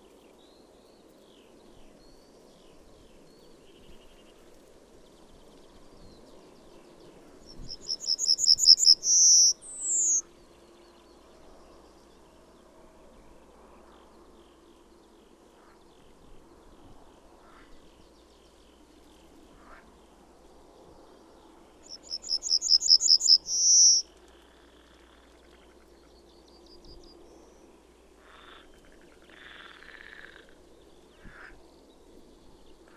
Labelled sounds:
Yellowhammer (Emberiza citrinella)
- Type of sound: song